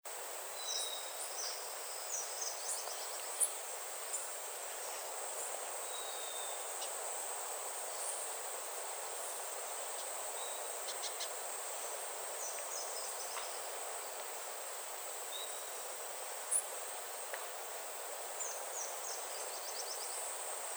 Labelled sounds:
Grey Elaenia (Myiopagis caniceps)
- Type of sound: song
- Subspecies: parambae
- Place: 20km NNE Pedro Vicente Maldonado, Imbabura, Ecuador
- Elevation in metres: 560
- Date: 1997-07-11 12:50
- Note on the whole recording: Natural song, unseen, from flock in forest canopy